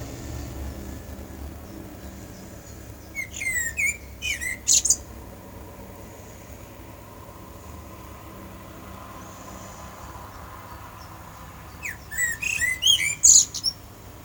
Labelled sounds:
Common Blackbird (Turdus merula)
- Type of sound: song